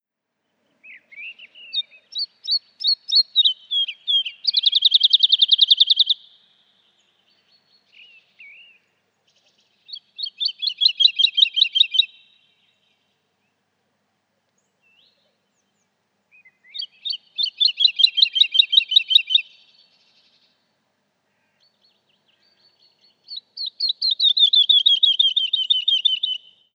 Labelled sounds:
Woodlark (Lullula arborea)
- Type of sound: song
- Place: Stöcke, Umeå, Västerbottens län, Sweden
- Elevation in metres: 40
- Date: 2021-04-17 06:00
- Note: Updated version of XC639663